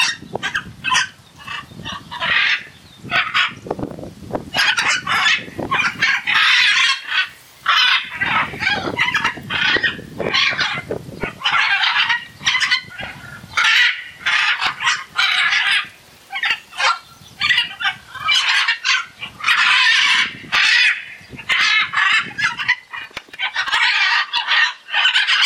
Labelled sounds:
Blue-and-yellow Macaw (Ara ararauna)
- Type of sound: song